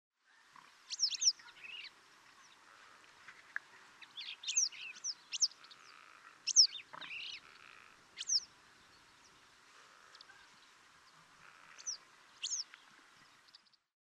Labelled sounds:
Western Yellow Wagtail (Motacilla flava)